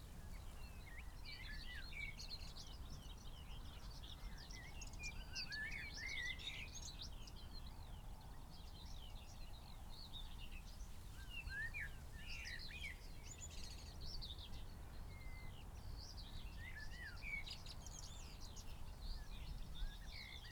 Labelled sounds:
Common Whitethroat (Curruca communis)
- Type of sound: song